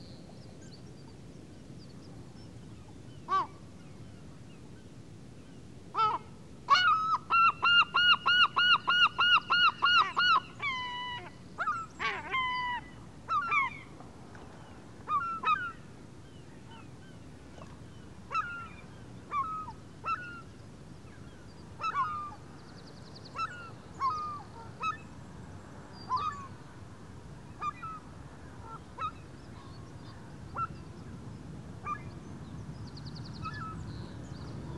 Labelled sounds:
European Herring Gull (Larus argentatus)
- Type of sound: flight call
- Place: Ballyvoge, Cork, County Cork, Ireland
- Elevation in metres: 50
- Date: 2022-04-08 07:30